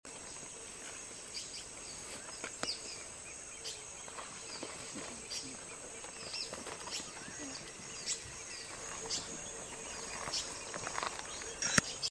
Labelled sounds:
Bristle-nosed Barbet (Gymnobucco peli)
- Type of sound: call
- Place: Antwikwaa, Kakum National Park, Ghana
- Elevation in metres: 150
- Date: 2014-04-26 09:30
- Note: Two birds on the forest edge, quite disturbed habitat, often with Naked-faced which has a very similar call so it is hard to be sure which species is calling; I eventually caught a short series from Bristle-nosed here